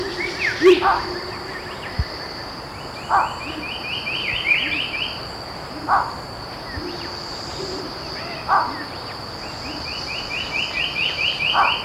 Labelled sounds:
Golden Fruit Dove (Ptilinopus luteovirens)
- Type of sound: call
- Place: near Colo-I-Suva, Viti Levu, Fiji
- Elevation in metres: 100